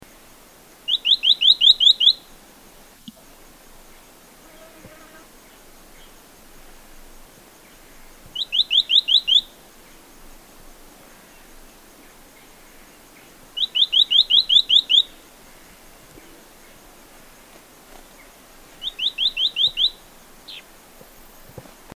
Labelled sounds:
Masked Gnatcatcher (Polioptila dumicola)
- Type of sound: canto
- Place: Jalapão Eco Lodge, Sao Felix do Tocantins-TO, Tocantins, Brazil
- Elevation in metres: 270
- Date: 2016-03-03 11:05